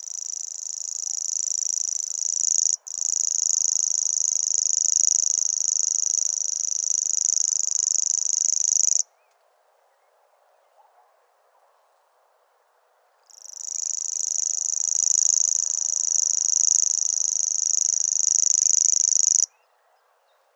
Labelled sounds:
Common Grasshopper Warbler (Locustella naevia)
- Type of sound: song